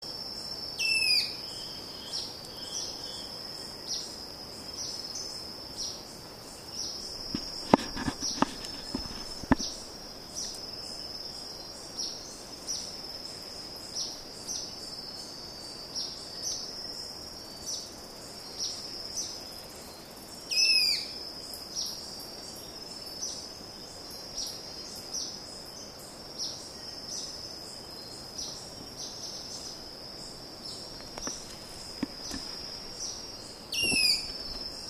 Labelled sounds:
Spotted Woodcreeper (Xiphorhynchus erythropygius)
- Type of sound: call
- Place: Reserva Natural río Ñambí, Vereda el Barro, Altaquer, Barbacoas, Nariño., Colombia
- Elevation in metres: 1400
- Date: 2016-08-12 18:20
- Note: Bird calling at dusk while clinging to slender tree trunk about 2 meters off the ground in wet foothill forest